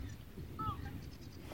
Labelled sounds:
Eurasian Bittern (Botaurus stellaris)
- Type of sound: flight call
- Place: Camargue Natural Regional Park (near Arles), Bouches-du-Rhône, Provence-Alpes-Côte d'Azur, France
- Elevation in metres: 0
- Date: 2019-04-07 12:00